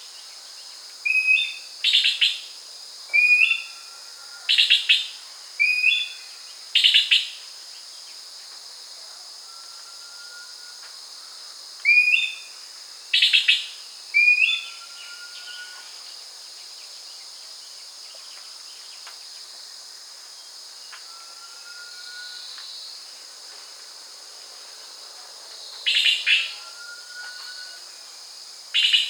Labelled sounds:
Red-billed Blue Magpie (Urocissa erythroryncha)
- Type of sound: call